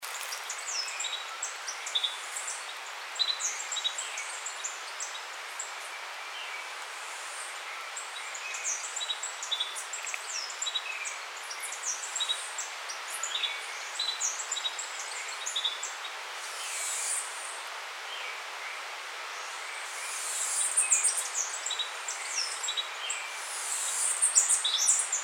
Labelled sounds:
Antillean Euphonia (Chlorophonia musica)
- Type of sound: song
- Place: Casa Cubuy, El Yunque NP, Puerto Rico
- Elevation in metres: 400
- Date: 2009-04-04 06:25
- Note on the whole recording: Natural songs from male high in bamboo in montane, disturbed humid forest